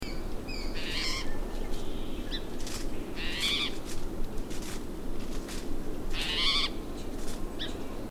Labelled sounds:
Spotted Towhee (Pipilo maculatus)
- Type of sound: call
- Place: Rocky Point Bird Observatory, Metchosin, Vancouver Island, BC, Canada
- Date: 2012-10-05 08:13